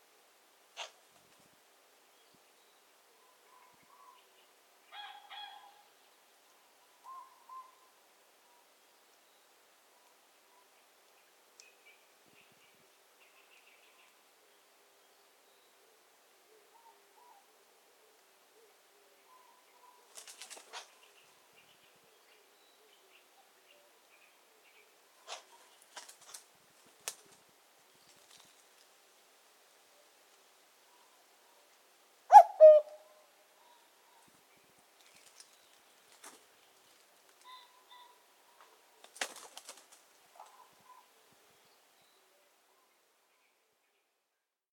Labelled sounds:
Common Cuckoo (Cuculus canorus)